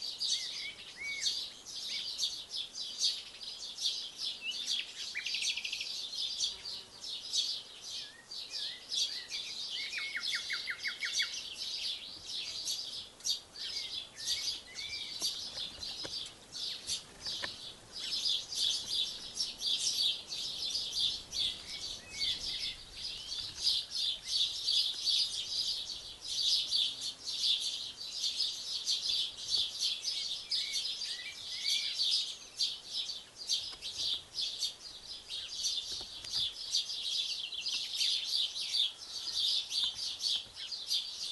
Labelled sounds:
House Sparrow (Passer domesticus)